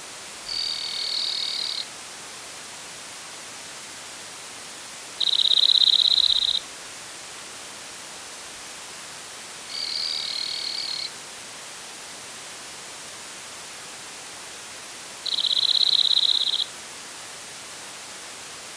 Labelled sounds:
Rock Wren (Salpinctes obsoletus)
- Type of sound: song